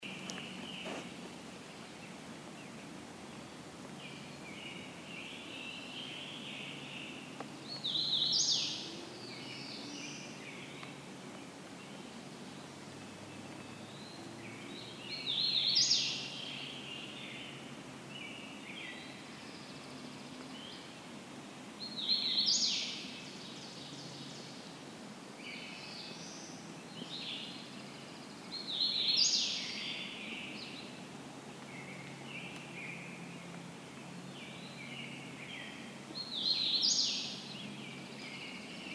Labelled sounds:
Hooded Warbler (Setophaga citrina)
- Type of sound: song
- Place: Caroline (near Brooktondale), Tompkins County, New York, United States
- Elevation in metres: 460
- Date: 2019-06-07 08:30